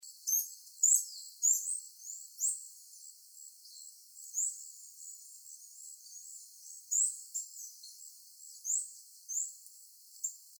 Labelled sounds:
Lafresnaye's Piculet (Picumnus lafresnayi)
- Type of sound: call
- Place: Finca San Jorge, Morelia/Caquetá, Colombia
- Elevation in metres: 240
- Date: 2021-03-05 09:30